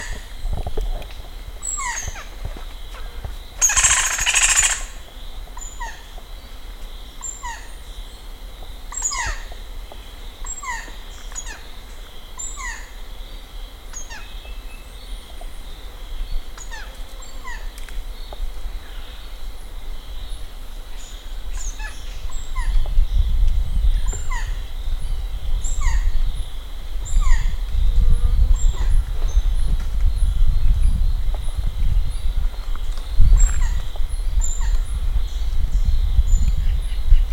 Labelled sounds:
Powerful Woodpecker (Campephilus pollens)
- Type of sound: call
- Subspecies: pollens
- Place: Otun Quimbaya, Colombia
- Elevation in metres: 2000
- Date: 2016-01-31 08:30